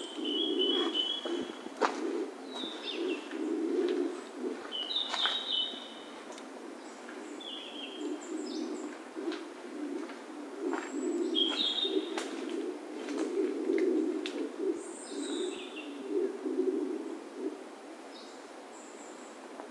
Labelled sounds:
Bolle's Pigeon (Columba bollii)
- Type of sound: song
- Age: adult
- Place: Tenerife (near Los Silos), Santa Cruz de Tenerife, Canarias, Spain
- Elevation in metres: 1000
- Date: 2019-11-05 10:00
- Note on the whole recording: bird not seen but when comparing the sounds on XC I think bolles laurel pigeon, can someone confirm this please